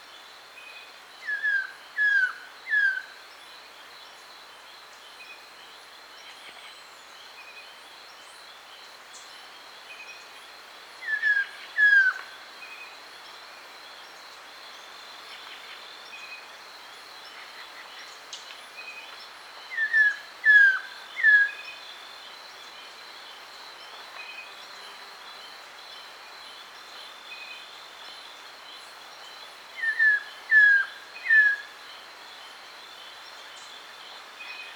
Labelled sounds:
Collared Trogon (Trogon collaris)
- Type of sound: song
- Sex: male
- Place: Bremen-Quebrada Guaguas, Vereda Cruces, Filandia, Quindío, Colombia
- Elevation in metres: 1910
- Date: 2008-01-11 08:19
- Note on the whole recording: ID accurancy: 100%. Habitat: Shrubs and border of Low Montane humid forest. OHM019A_2809 Trogon collaris. Equipment: Marantz PMD 222 with Sennheiser ME 66, TDK 60 SA-II